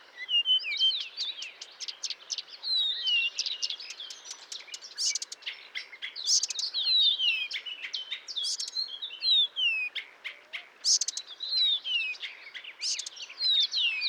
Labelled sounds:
Blyth's Reed Warbler (Acrocephalus dumetorum)
- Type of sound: song